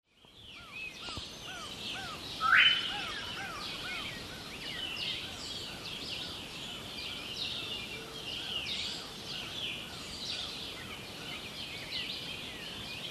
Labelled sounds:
Pale-browed Tinamou (Crypturellus transfasciatus)
- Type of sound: song
- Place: Reserva Natural La Ceiba (Zapotillo - Loja) La Manga, Ecuador
- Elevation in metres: 550
- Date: 2015-04-20 07:00